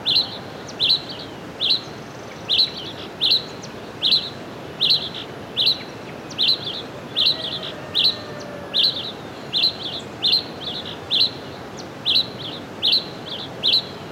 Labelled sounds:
Sierran Elaenia (Elaenia pallatangae)
- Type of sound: dawn song